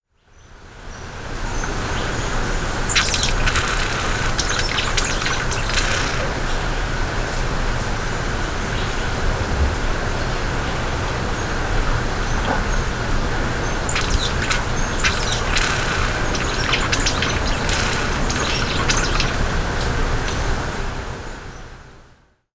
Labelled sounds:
Blue-throated Mountaingem (Lampornis clemenciae)
- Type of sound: song
- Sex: male
- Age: adult
- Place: San Simon, Cochise County, Arizona, United States
- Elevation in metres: 1500
- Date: 2017-09-10 10:00
- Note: "Soft, buzzy scratchy notes". Unfiltered. Normalized at -0.3dB. Bird 2m (7 ft) from mic